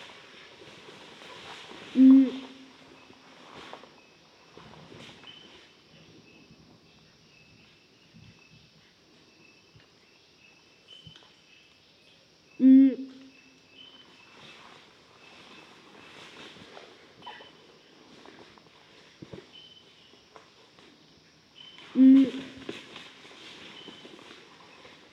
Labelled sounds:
Vermiculated Fishing Owl (Scotopelia bouvieri)
- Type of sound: song